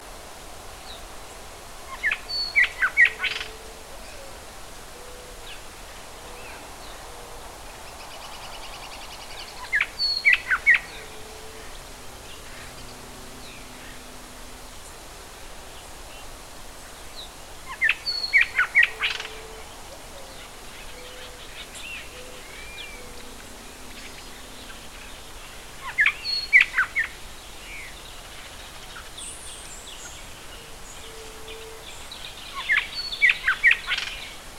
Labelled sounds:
Blue Mockingbird (Melanotis caerulescens)
- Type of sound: song
- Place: Volcán del Fuego, Jalisco, Mexico
- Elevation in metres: 1200
- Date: 2002-03-25 18:00
- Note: ID certainty 100%. (Archiv. tape 141 side B track 44 seq. A)